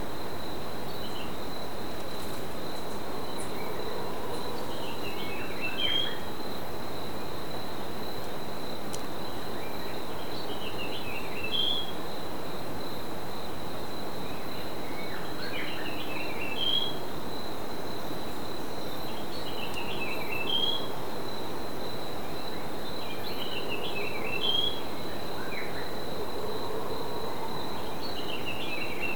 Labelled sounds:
Russet-crowned Warbler (Myiothlypis coronata)
- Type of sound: song